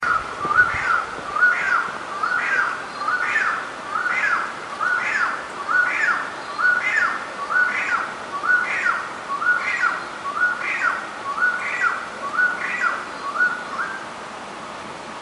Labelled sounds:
Long-tailed Wood Partridge (Dendrortyx macroura)
- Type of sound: song
- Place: La Alberca, Uruapan, Michoacán, Mexico
- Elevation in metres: 2100
- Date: 2012-11-23 06:17